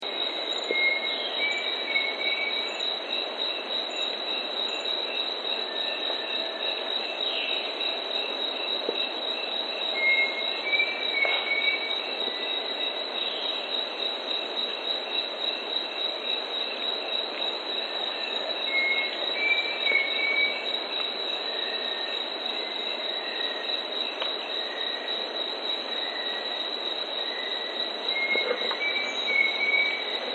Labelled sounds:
Pavonine Cuckoo (Dromococcyx pavoninus)
- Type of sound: Song
- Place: Serranía Pilón, Pilón Lajas Biosphere Reserve, Beni, Bolivia
- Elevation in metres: 350
- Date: 1997-06-06 18:16
- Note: Bird was not seen. At 730 m. At dusk